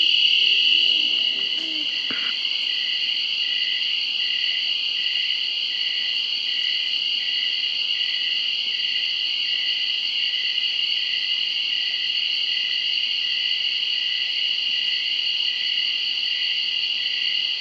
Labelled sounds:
Great Horned Owl (Bubo virginianus)
- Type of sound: call